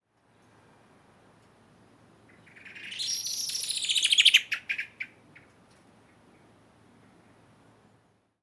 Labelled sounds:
Common Blackbird (Turdus merula)
- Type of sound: alarm call, flight call
- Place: Le Mans, Sarthe, Pays de la Loire, France
- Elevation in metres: 60
- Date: 2021-02-14 07:00